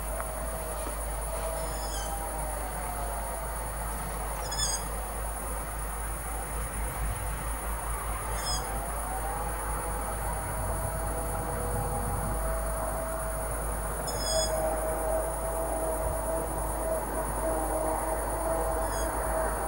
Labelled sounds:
Long-eared Owl (Asio otus)
- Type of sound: begging call